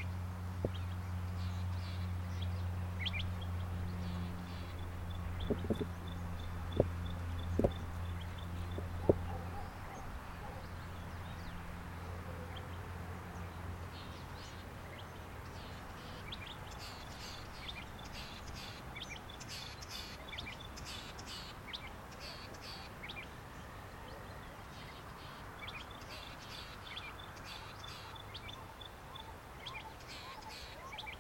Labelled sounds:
Southern Fiscal (Lanius collaris)